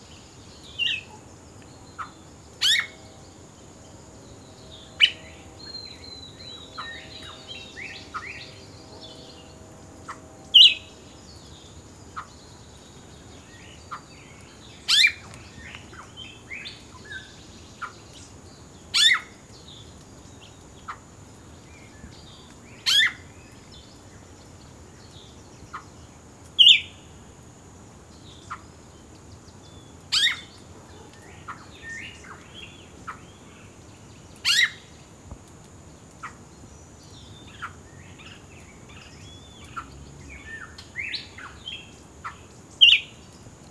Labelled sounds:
Blue Mockingbird (Melanotis caerulescens)
- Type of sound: call
- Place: Parque Estatal Cerro Punhuato, Mexico
- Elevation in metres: 2200
- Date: 2012-06-04 12:30
- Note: Oak forest/Pine plantation